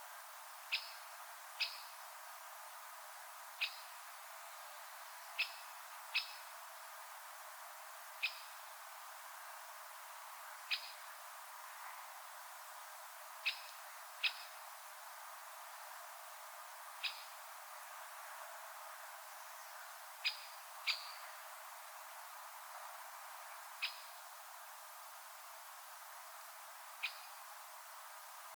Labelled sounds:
Great Spotted Woodpecker (Dendrocopos major)
- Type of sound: call